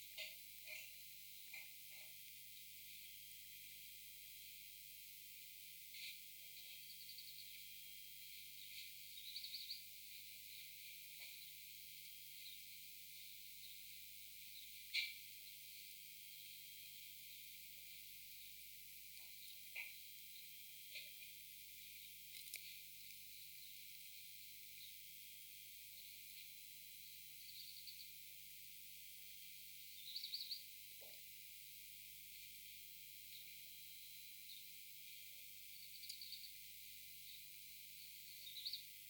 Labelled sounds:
Cyprian Plump Bush-cricket (Isophya mavromoustakisi)
- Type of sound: calling song